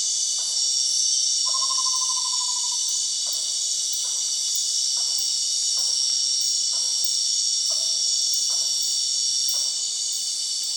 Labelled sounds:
Amazonian Pygmy Owl (Glaucidium hardyi)
- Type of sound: song